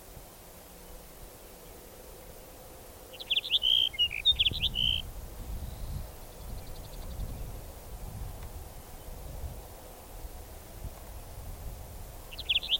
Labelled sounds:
Sagebrush Sparrow (Artemisiospiza nevadensis)
- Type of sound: song